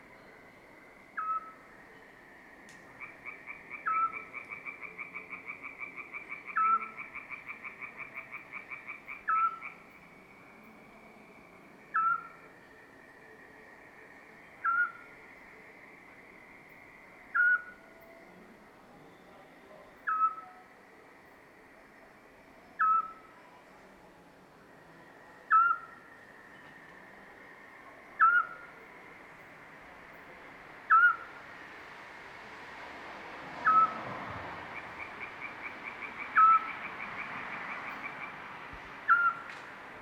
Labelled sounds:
Eurasian Scops Owl (Otus scops)
- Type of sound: flight call, song
- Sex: male
- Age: adult
- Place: Lesvos, Skala Kallonis and environment, Greece
- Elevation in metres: 0
- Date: 2023-05-04 22:04
- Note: Close to Hotel Pasiphae